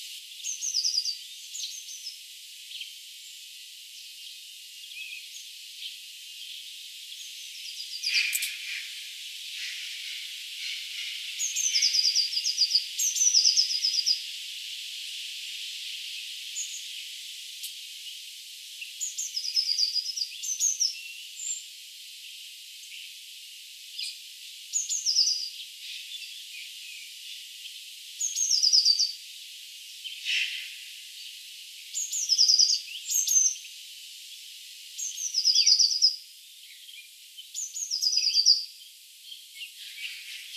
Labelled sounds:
Eurasian Blue Tit (Cyanistes caeruleus)
- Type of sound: call, song
- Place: Augsburg, Vogelmauer 13, Germany
- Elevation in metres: 480
- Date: 2016-01-06 09:30